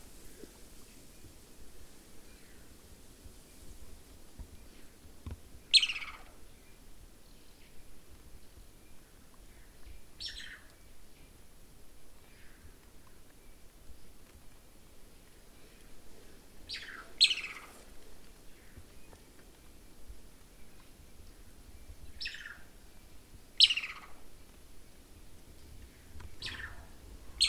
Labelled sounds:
Rwenzori Turaco (Gallirex johnstoni)
- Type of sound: call